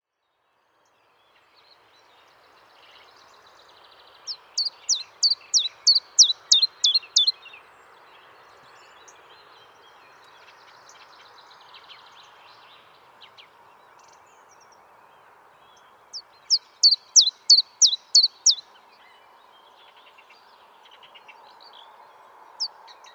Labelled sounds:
Common Chiffchaff (Phylloscopus collybita)
- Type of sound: song
- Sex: male
- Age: adult
- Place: Sandemar, Sweden
- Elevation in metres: 10
- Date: 2023-05-07 06:30
- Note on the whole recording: Strophes of typical song from a bird that was singing mixed song of Willow Warbler/Chiffchaff at times, more typical song here for the most part, with a few mixed strophes also